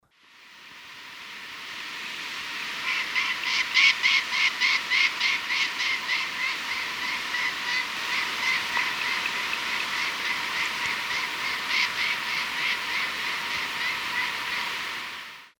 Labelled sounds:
Mountain Caracara (Phalcoboenus megalopterus)
- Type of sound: flight call, flight calls
- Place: Amazonas: Abra Barro Negro, Peru
- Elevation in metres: 3300
- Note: Moore et al. 2013: Bird Sounds of Ecuador DVD. 3 birds